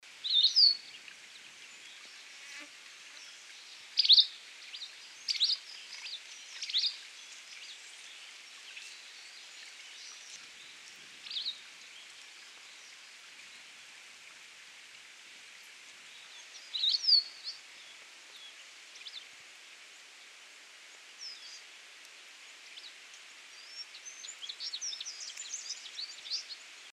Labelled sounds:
Protea Canary (Crithagra leucoptera)
- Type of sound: song
- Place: Kransvleipoort, Western Cape, South Africa
- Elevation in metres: 300
- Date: 2019-10-21 15:09